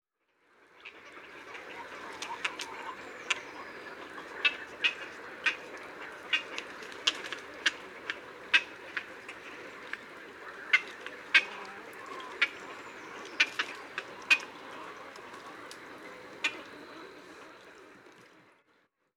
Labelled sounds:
Pygmy Cormorant (Microcarbo pygmaeus)
- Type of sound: call
- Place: Crișan, Crisan, Județul Tulcea, Romania
- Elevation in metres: 0
- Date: 1998-05-01 14:30
- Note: Adults, in a mixed colony